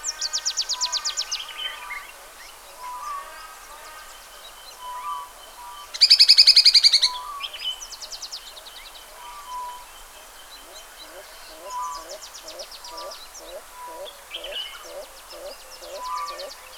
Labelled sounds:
Abyssinian Woodpecker (Dendropicos abyssinicus)
- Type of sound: song